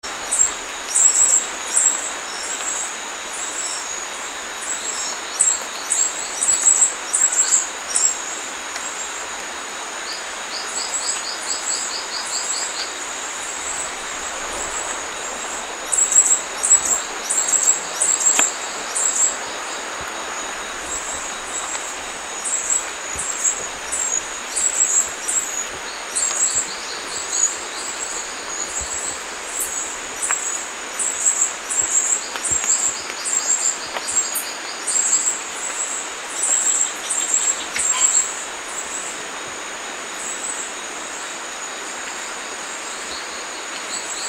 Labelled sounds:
Charming Hummingbird (Polyerata decora)
- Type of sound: song
- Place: Bosque del Rio Tigre Lodge, Osa Peninsula, Costa Rica
- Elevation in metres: 100
- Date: 2012-07-02
- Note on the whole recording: Lekking males